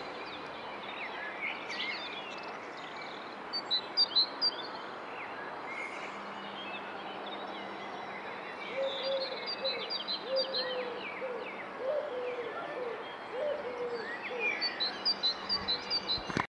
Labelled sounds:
Eurasian Collared Dove (Streptopelia decaocto)
- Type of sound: song